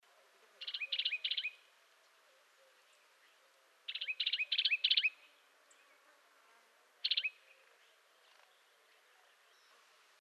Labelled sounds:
Juniper Titmouse (Baeolophus ridgwayi)
- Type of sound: song
- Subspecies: ridgwayi
- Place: Portal, Arizona, United States
- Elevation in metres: 1400
- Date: 2015-06-01 07:55
- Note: singing briefly from on top of a tall, dead oak tree; file name is incorrect for the year, which was 2015, not 2017